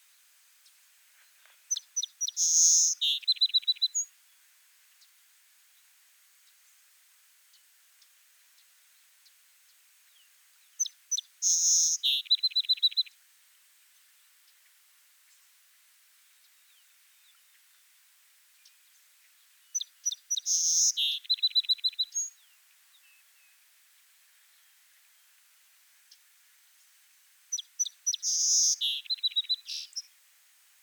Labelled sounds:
Song Sparrow (Melospiza melodia)
- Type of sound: song
- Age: adult
- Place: Privanzas Los Mochis Ahome, Sinaloa, Mexico
- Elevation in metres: 10
- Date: 2020-03-01 08:30